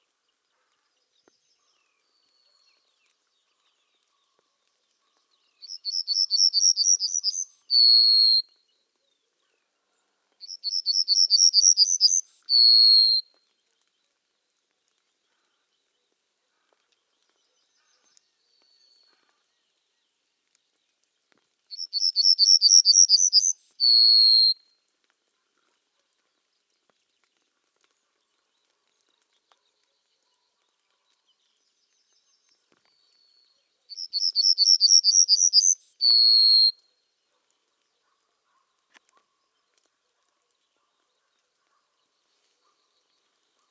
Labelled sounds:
Pine Bunting (Emberiza leucocephalos)
- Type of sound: song